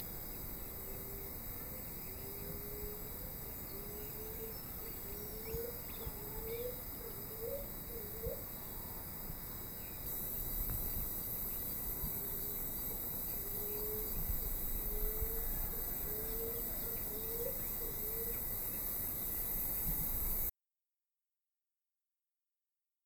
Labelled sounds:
Pacific Emerald Dove (Chalcophaps longirostris)
- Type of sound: call
- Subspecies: sandwichensis
- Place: Enfitanna, Vanuatu
- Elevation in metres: 440
- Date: 2020-10-09 05:00